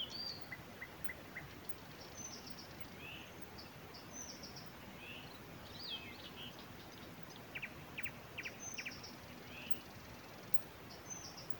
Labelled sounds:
Blyth's Reed Warbler (Acrocephalus dumetorum)
- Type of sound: song